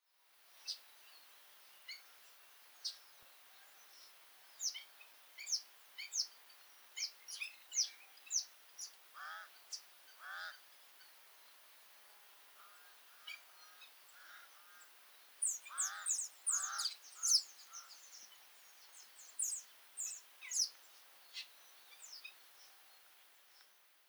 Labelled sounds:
Black-headed Weaver (Ploceus melanocephalus)
- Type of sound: call
- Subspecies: melanocephalus
- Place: Technopôle, Dakar, Senegal
- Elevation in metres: 0
- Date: 2017-07-02 11:30